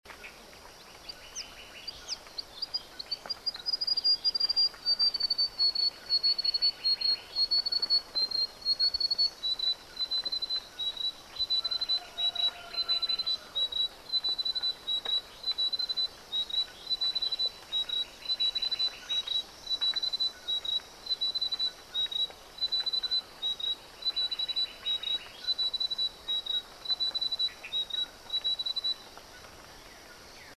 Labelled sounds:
Brown-breasted Gerygone (Gerygone ruficollis)
- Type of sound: song
- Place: between Tari and 'Ambua Lodge', Southern Highlands, Papua New Guinea
- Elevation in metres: 1800
- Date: 2008-07-28 09:00